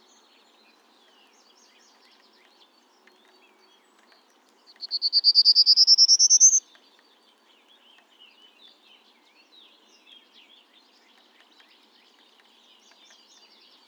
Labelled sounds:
Prairie Warbler (Setophaga discolor)
- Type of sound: song